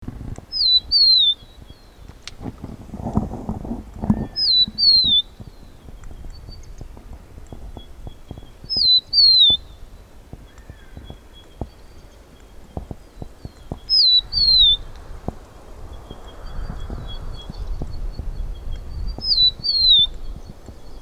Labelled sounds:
Rufous-naped Lark (Mirafra africana)
- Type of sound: call
- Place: Grassland site 2, Soetdoring nr, Soutpan, South Africa
- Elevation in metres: 1300
- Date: 2021-12-13 10:00